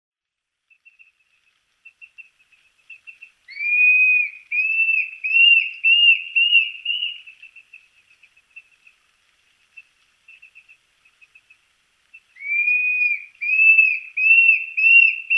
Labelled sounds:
Tufted Antshrike (Mackenziaena severa)
- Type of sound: song
- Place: Reserva Guira Oga, Iguazu, Misiones, Argentina
- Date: 2003-03-16